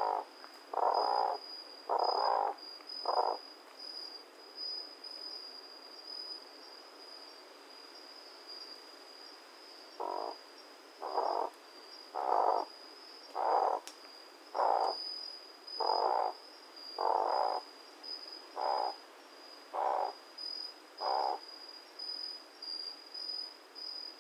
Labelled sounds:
Seychelles Scops Owl (Otus insularis)
- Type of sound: song
- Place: Near La Mission, Mahe Is., Seychelles
- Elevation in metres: 600
- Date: 2008-12-05 19:00
- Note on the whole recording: duet of pair in response to playback